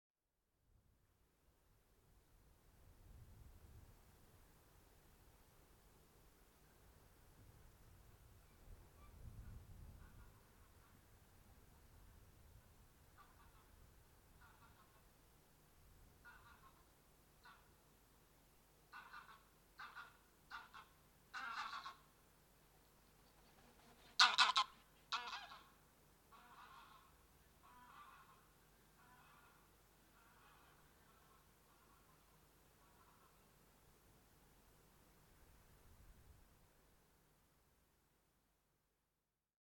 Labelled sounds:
Greylag Goose (Anser anser)
- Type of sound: nocturnal flight call, wingbeats
- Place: Rùm, Highland Council, Scotland, United Kingdom
- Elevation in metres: 10
- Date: 2022-12-31 21:12